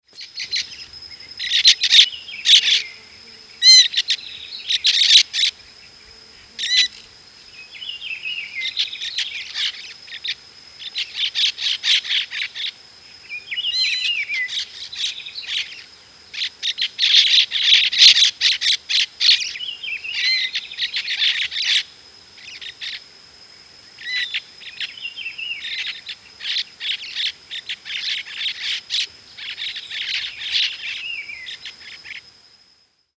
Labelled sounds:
Scaly-headed Parrot (Pionus maximiliani)
- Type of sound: flight call
- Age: adult
- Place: Andaraí, State of Bahia, Brazil
- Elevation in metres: 850
- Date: 2020-02-22 08:00